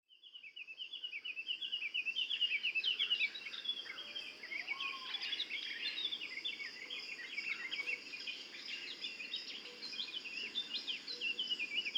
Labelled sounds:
Grey Longbill (Macrosphenus concolor)
- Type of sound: song
- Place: Kakum NP, Ghana
- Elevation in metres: 140
- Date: 2017-11-04 06:07